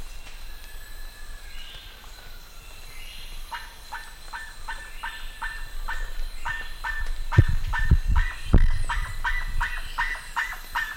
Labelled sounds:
Cauca Guan (Penelope perspicax)
- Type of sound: alarm call